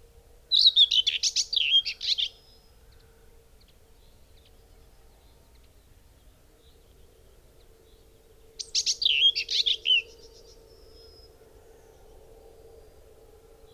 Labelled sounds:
Common Whitethroat (Curruca communis)